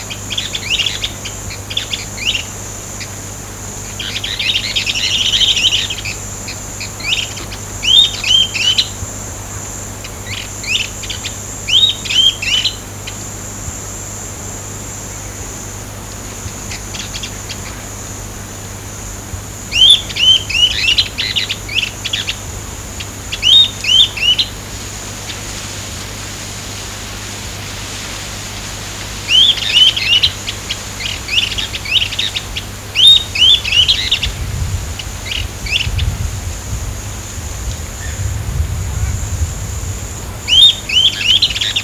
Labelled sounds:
Yungas Tyrannulet (Phyllomyias weedeni)
- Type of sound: song